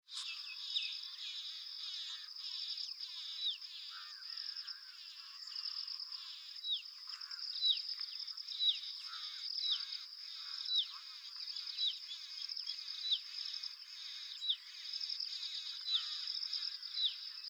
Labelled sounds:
Large Grey Babbler (Argya malcolmi)
- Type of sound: call
- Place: Kilakottai, Dindigul, Tamil Nadu, India
- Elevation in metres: 320
- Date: 2014-11-01 07:00
- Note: Was the recording modified significantly? No Habitat: Scrub Jungle at the foothills of Sirumalai hills